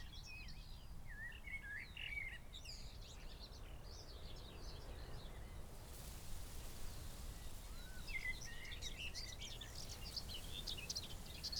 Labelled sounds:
Common Whitethroat (Curruca communis)
- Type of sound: song